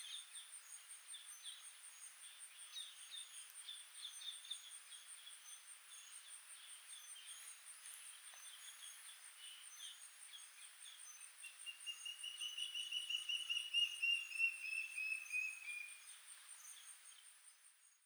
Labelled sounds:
Senegal Thick-knee (Burhinus senegalensis)
- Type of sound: song